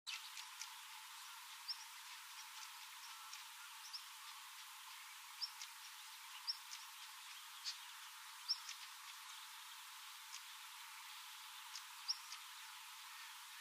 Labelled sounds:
European Stonechat (Saxicola rubicola)
- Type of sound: call, song
- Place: brazo del este, sevilla, andalucía, Spain
- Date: 2015-10-10